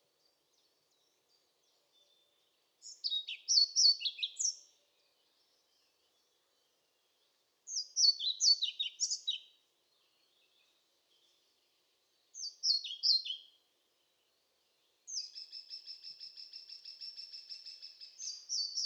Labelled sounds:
European Pied Flycatcher (Ficedula hypoleuca)
- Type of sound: song